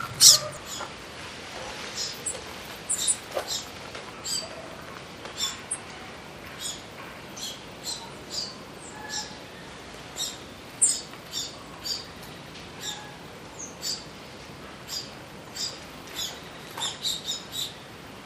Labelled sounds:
Red-legged Honeycreeper (Cyanerpes cyaneus)
- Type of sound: call
- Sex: female, male
- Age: adult
- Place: Goiânia -GO. Alta Floresta Eventos - Av. Samambaia Campus UFGO., Brazil
- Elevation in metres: 800
- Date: 2021-06-30 9:15